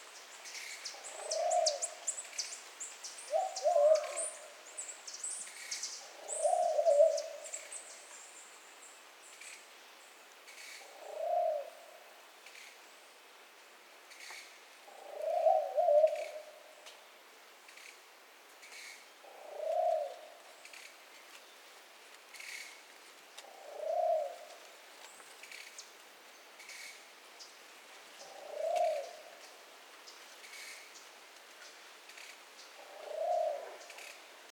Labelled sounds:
Plumbeous Pigeon (Patagioenas plumbea)